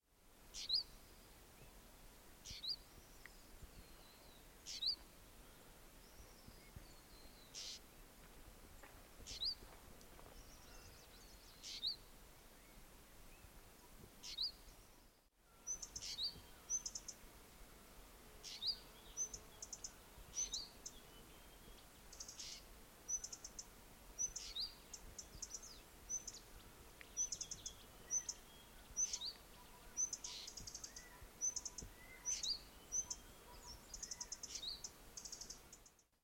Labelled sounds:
Grey Bush Chat (Saxicola ferreus)
- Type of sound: call
- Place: Mount Victoria, Myanmar
- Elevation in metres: 2800
- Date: 2016-03-31 10:00
- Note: 2800m. Male bird calling from top of isolated tree on track to summit of Mt Victoria